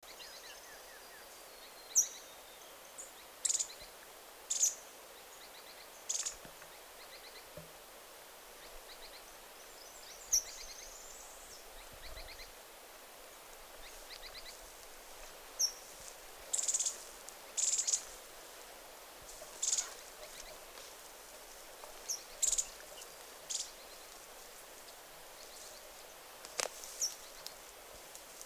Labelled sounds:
Olive Spinetail (Cranioleuca obsoleta)
- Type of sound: call
- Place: ADAMI, Parque Nacional das Araucárias, Ponte Serrada, Santa Catarina, Brazil
- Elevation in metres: 1115
- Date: 2009-05-24